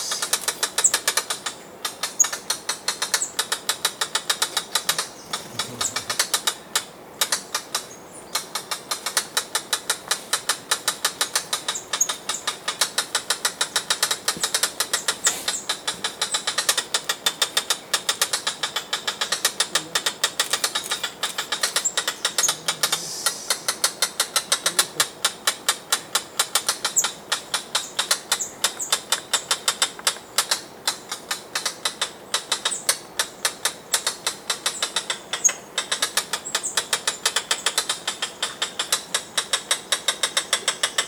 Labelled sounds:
Toucan Barbet (Semnornis ramphastinus)